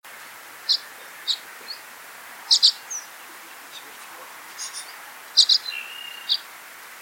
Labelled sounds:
Lesser Redpoll (Acanthis cabaret)
- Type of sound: flight call
- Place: Tessenderlo, Limburg, Vlaanderen, Belgium
- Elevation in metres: 20
- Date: 2017-10-15 08:45